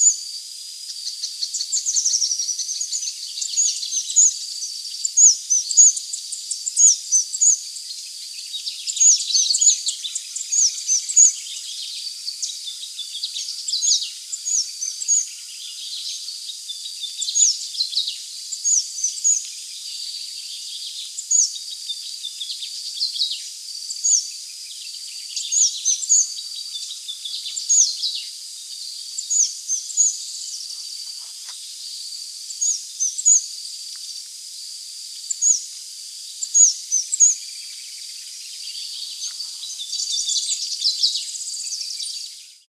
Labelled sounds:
Chestnut-vented Conebill (Conirostrum speciosum)
- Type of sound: song